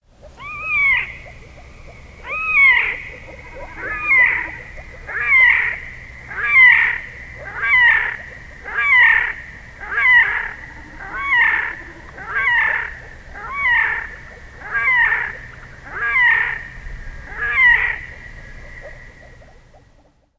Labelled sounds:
Horned Grebe (Podiceps auritus)
- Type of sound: alarm call
- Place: Kala-altaat, Joutsa, Central Finland, Finland
- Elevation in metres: 110
- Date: 2009-05-18 07:00